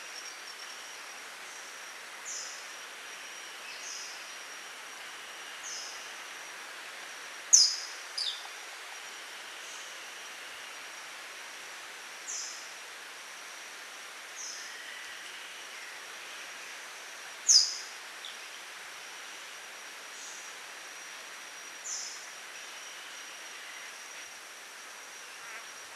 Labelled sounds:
Red-headed Manakin (Ceratopipra rubrocapilla)